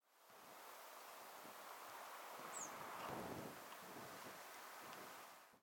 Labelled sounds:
Olive-backed Pipit (Anthus hodgsoni)
- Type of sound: flight call
- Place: Vila do Bispo (near Raposeira), Vila do Bispo, Faro, Portugal
- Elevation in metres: 130
- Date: 2021-10-28 10:30